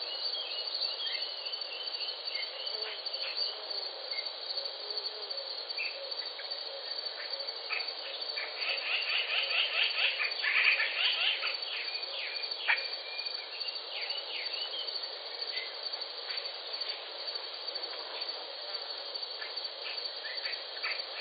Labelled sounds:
Grey-olive Greenbul (Phyllastrephus cerviniventris)
- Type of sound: song